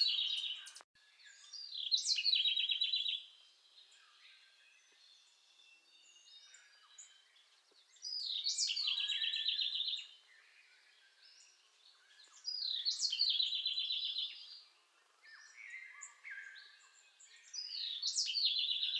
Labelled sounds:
House Wren (Troglodytes aedon)
- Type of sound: song